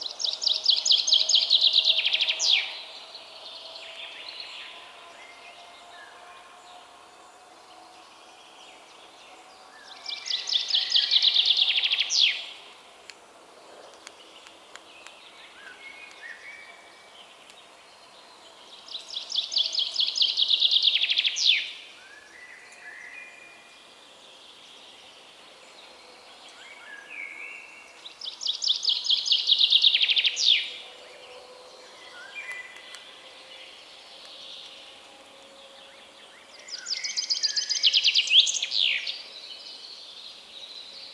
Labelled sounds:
Common Chaffinch (Fringilla coelebs)
- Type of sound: song